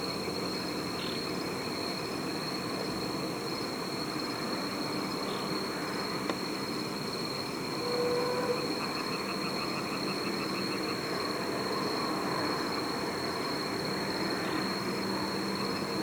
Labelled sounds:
Baillon's Crake (Zapornia pusilla)
- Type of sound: nocturnal flight call
- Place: Belz, Morbihan, Bretagne, France
- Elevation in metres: 10
- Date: 2020-05-07 00:30